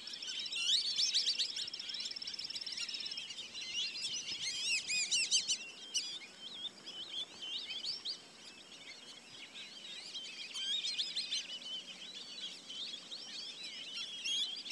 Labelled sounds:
Black-bellied Whistling Duck (Dendrocygna autumnalis)